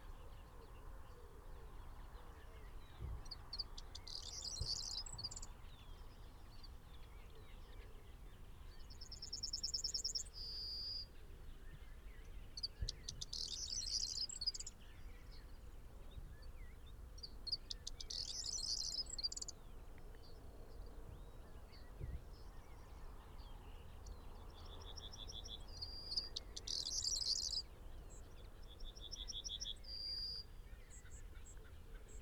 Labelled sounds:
Corn Bunting (Emberiza calandra)
- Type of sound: song